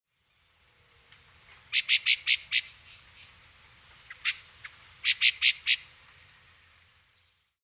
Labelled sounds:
Pale-breasted Thrush (Turdus leucomelas)
- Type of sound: call
- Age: adult
- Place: Queimados, Rio de Janeiro, Brazil
- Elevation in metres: 60
- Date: 2020-08-18 09:05